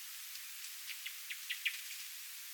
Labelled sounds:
Common Blackbird (Turdus merula)
- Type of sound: nocturnal flight call
- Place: Bremerhaven, Bremen, Germany
- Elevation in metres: 10
- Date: 2020-04-27 23:00